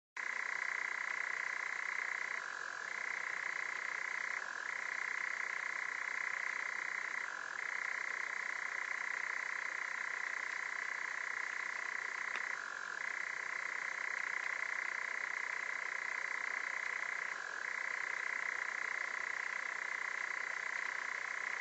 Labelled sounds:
European Nightjar (Caprimulgus europaeus)
- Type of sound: song
- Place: Marbæk plantage, Esbjerg Municipality, Region Syddanmark, Denmark
- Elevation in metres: 20
- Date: 2008-06-22 23:15